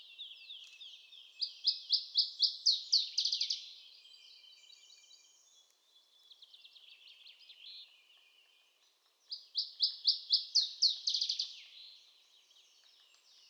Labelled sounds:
Iberian Chiffchaff (Phylloscopus ibericus)
- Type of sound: song